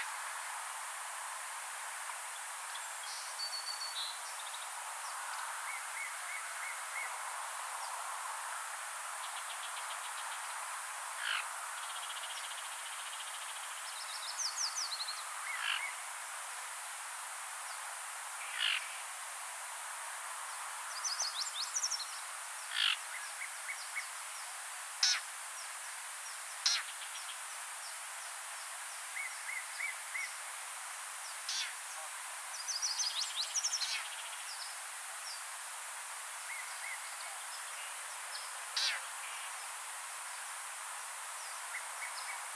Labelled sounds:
Yellow-breasted Chat (Icteria virens)